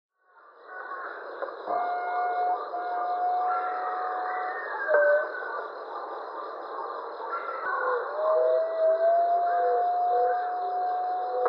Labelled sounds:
Taiwan Green Pigeon (Treron formosae)
- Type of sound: song
- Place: Banna Park, Ishigaki-jima, Japan
- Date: 2015-05-26 6:30